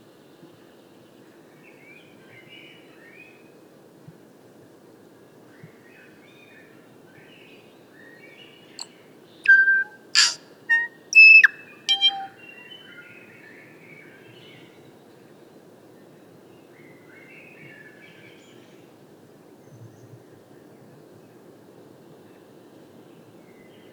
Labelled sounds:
Tui (Prosthemadera novaeseelandiae)
- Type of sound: song